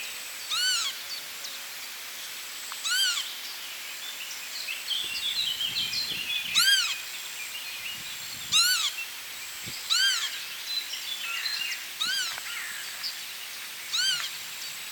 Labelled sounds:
Northern Lapwing (Vanellus vanellus)
- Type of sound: alarm call